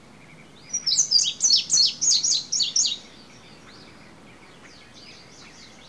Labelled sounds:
Indigo Bunting (Passerina cyanea)
- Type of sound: song
- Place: Emmons Road, Southampton Township, Burlington County, NJ, United States
- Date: 1991-05-16